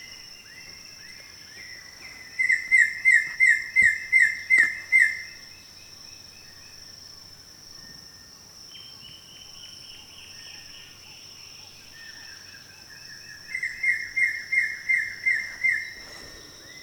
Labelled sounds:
Goeldi's Antbird (Percnostola goeldii)
- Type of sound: song